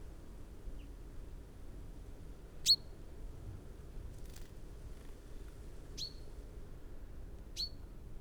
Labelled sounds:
Common Chaffinch (Fringilla coelebs)
- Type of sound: call
- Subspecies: coelebs
- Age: adult
- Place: Ryedale District (near Helperthorpe), North Yorkshire, England, United Kingdom
- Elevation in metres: 80
- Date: 2022-01-13 08:32